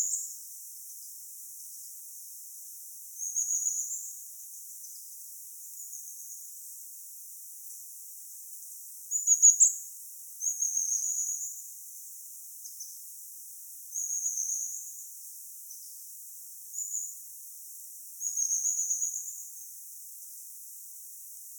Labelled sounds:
Common Sunbird-Asity (Neodrepanis coruscans)
- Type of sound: call